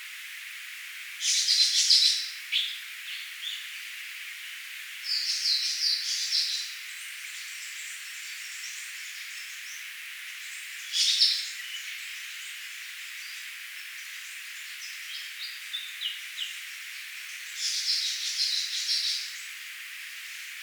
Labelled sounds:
Common Square-tailed Drongo (Dicrurus ludwigii)
- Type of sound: call